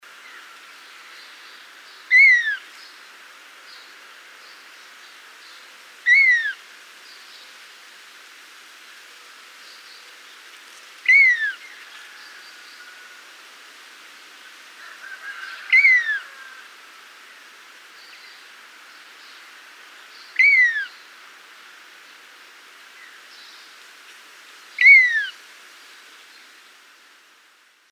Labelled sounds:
Noronha Elaenia (Elaenia ridleyana)
- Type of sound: call
- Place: Praia do Sancho, Fernando de Noronha archipelago - PE, Brazil
- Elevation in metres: 50
- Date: 2003-07-06 06:43
- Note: Main square of Vila dos Remedios. Singing in a 15-20m high tree. This call is given incessantly by single birds which remain on the same perch for some time. It may well be a proclamation of territory